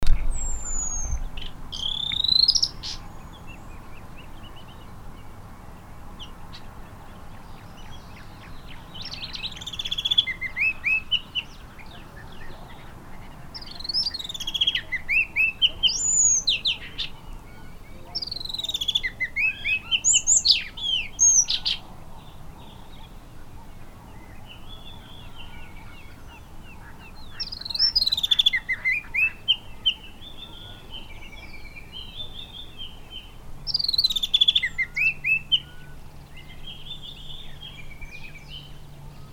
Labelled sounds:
Chestnut-vented Warbler (Curruca subcoerulea)
- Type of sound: song
- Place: Khomas Region, Namibia
- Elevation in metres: 1800
- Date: 2017-02-12 09:00